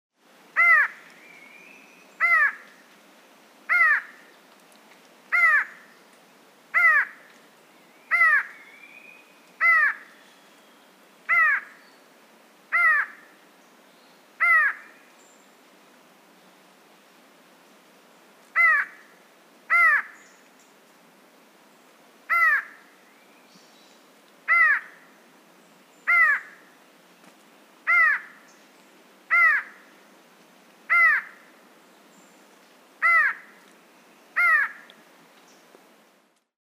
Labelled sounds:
Variable Antshrike (Thamnophilus caerulescens)
- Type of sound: call
- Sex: male
- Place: Parque Natural Augusto Rushi, São José dos Campos, SP, Brazil
- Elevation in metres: 750
- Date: 2013-05-26 09:30